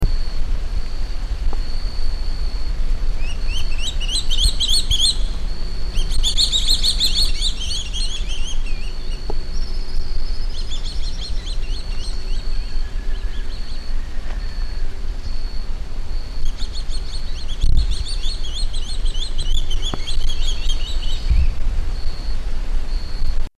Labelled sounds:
Swallow-tailed Kite (Elanoides forficatus)
- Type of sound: call
- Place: Wildsumaco, 5km NW Guagua Sumaco, Napo, Ecuador
- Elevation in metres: 1300
- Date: 2008-05-23 8:30
- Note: A flock of 7 birds incl presumed juveniles